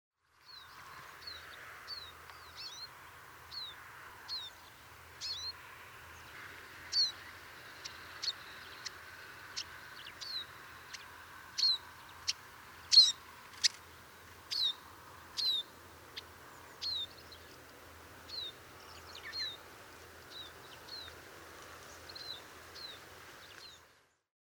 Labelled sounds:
Eurasian Siskin (Spinus spinus)
- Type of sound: flight call
- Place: Walsoorden, Hulst, Zeeland, Netherlands
- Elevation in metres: 0
- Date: 2020-10-09 09:30
- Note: A single bird flying by on migration